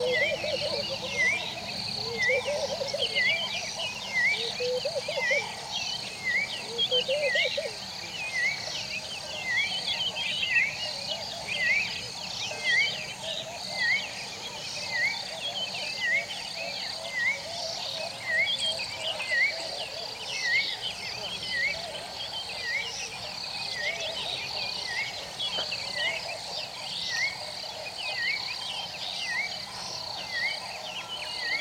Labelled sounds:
Southern Boubou (Laniarius ferrugineus)
- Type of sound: call
- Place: Zaagkuildrift road to Kgomo-Kgomo, Gauteng, South Africa
- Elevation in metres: 1000
- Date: 2021-02-25 07:30
- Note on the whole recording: Cow bells audible in distance